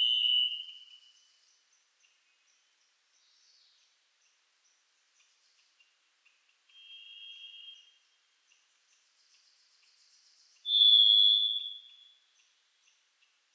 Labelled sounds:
Varied Thrush (Ixoreus naevius)
- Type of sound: song